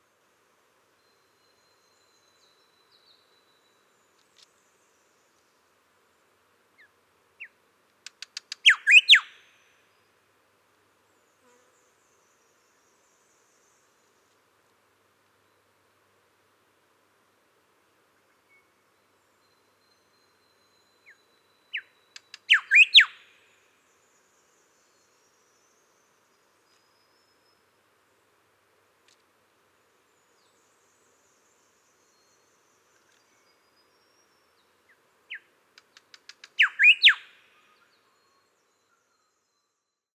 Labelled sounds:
Grey Shrikethrush (Colluricincla harmonica)
- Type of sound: song